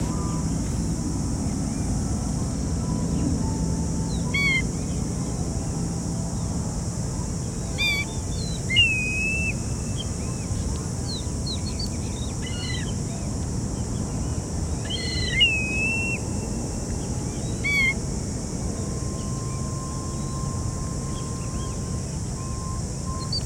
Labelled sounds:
Grey Plover (Pluvialis squatarola)
- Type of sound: call
- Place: Mancha, Actopan, Veracruz, Mexico
- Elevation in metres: 0
- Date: 2021-08-28 09:20